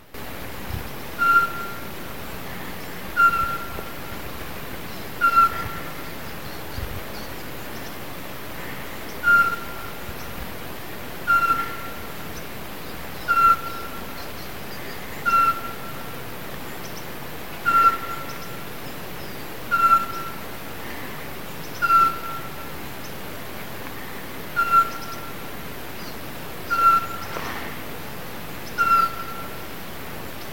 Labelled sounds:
Eurasian Pygmy Owl (Glaucidium passerinum)
- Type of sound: song
- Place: Monestier, Ardèche, Auvergne-Rhône-Alpes, France
- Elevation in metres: 1300
- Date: 2017-02-18 17:00